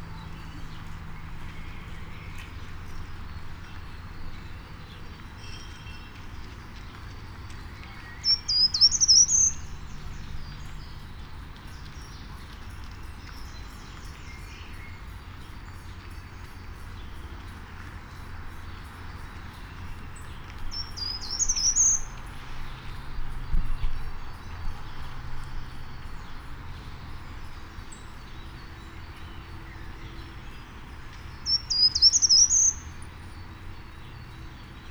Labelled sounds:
Short-toed Treecreeper (Certhia brachydactyla)